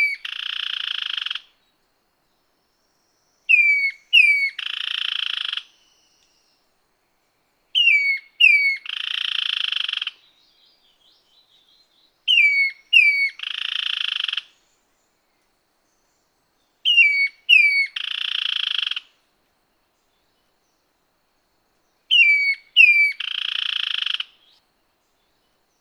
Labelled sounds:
Eastern Woodhaunter (Automolus subulatus)
- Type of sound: song